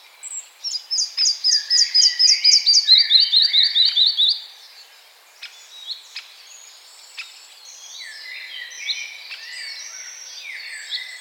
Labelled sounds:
Red-breasted Flycatcher (Ficedula parva)